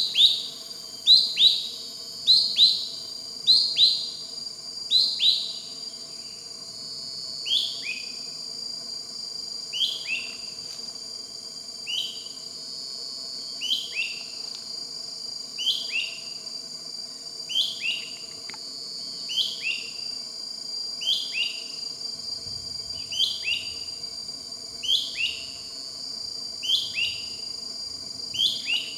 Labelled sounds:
Malaysian Hawk-Cuckoo (Hierococcyx fugax)
- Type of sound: call